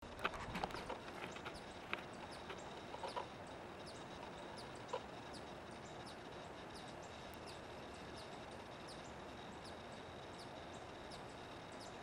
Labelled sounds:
Rivoli's Hummingbird (Eugenes fulgens)
- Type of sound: song
- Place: Parque El Boqueron, El Salvador
- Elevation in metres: 1800
- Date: 2014-01-28 15:58